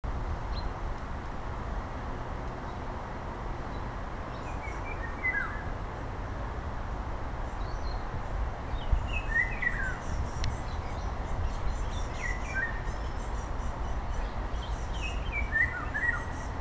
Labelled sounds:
Eurasian Golden Oriole (Oriolus oriolus)
- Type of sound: song
- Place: Simferopol, Ukraine
- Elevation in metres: 260
- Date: 2018-06-07 10:30